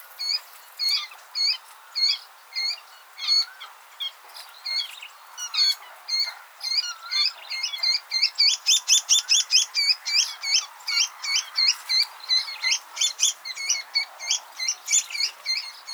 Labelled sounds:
Chestnut Munia (Lonchura atricapilla)
- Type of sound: call
- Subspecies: deignani
- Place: Thap Yao (near Bangkok), Lat Krabang, Krung Thep Maha Nakhon, Thailand
- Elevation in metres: 0
- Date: 2024-03-10 11:36
- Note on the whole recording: Maybe nesting in the reeds but a lot of them and very noisy, usually I don't get to hear much from this species of Munia